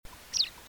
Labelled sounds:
Tawny Pipit (Anthus campestris)
- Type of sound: flight call
- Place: saldi pond, India
- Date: 2012-10-03